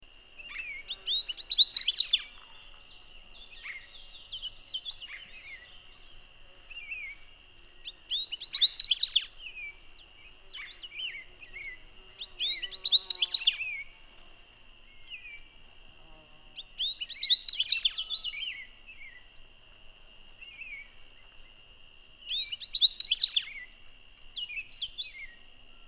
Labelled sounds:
Plumbeous Euphonia (Euphonia plumbea)
- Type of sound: song
- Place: Mitu, Vaupes, Colombia
- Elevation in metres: 190
- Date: 2011-06-12 06:50
- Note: song from a male bird in response to playback